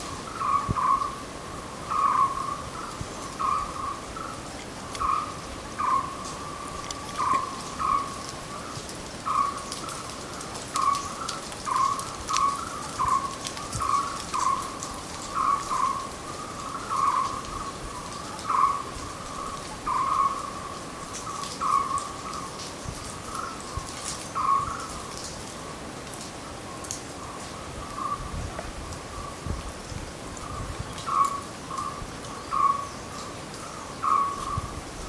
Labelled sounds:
White-cheeked Barbet (Psilopogon viridis)
- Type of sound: song
- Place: Kumbharoshi, Pratapgad, India
- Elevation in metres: 750
- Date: 2011-03-19 09:04